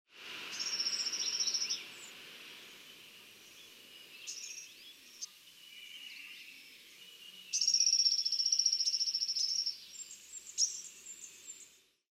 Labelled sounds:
Green-tailed Sunbird (Aethopyga nipalensis)
- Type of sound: call
- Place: Shilong - Cherrapunjee rd, Meghalaya, India
- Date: 2018-03-28 09:00